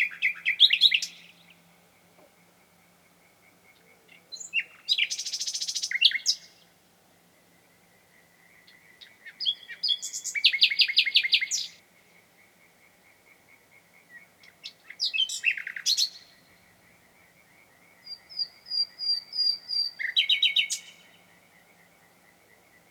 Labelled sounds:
Common Nightingale (Luscinia megarhynchos)
- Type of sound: song